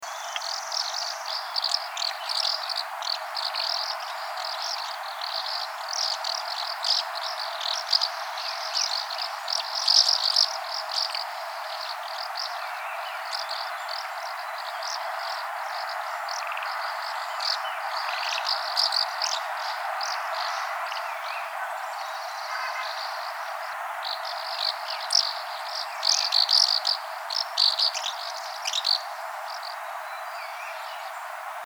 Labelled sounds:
Asian House Martin (Delichon dasypus)
- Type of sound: call
- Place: Ganggongling Pass, Jiuzhaigou-Songpan highway, Sichuan, China
- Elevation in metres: 3000
- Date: 2012-05-28 09:00
- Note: Seen well